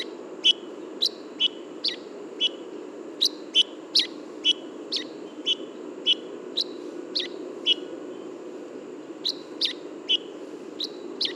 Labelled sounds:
Black Bulbul (Hypsipetes leucocephalus)